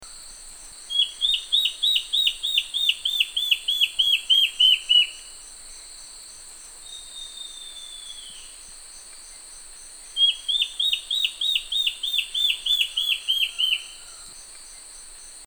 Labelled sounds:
Black-faced Antbird (Myrmoborus myotherinus)
- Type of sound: song
- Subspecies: myotherinus
- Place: Explorer's Inn, Tambopata, Peru
- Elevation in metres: 150
- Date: 2011-04-10 12:30